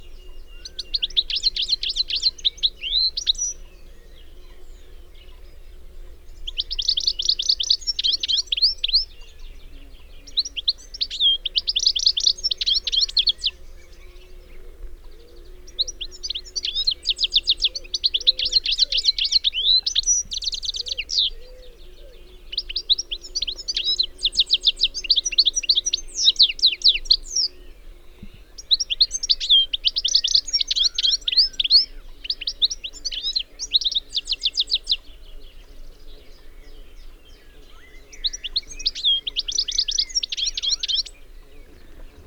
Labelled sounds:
European Goldfinch (Carduelis carduelis)
- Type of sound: song
- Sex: male
- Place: Porth Hellick Pool, St Mary's, Isles of Scilly, England, United Kingdom
- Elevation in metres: 5
- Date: 2017-04-23 18:50
- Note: Ends of recording trimmed; normalised to -3db; otherwise unedited